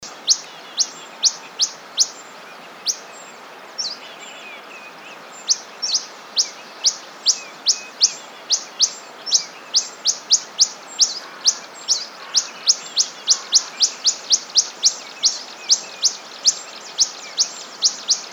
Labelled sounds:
Chinese Leaf Warbler (Phylloscopus yunnanensis)
- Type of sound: call
- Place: Baxi forest, nr RuoErGai (lower section) Sichuan, China
- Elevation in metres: 3100
- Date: 2014-06-09 08:32